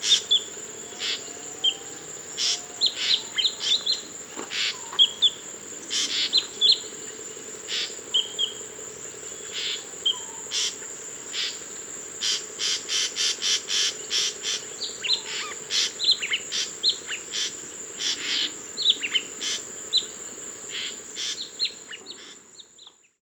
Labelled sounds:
Ashy Drongo (Dicrurus leucophaeus)
- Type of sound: call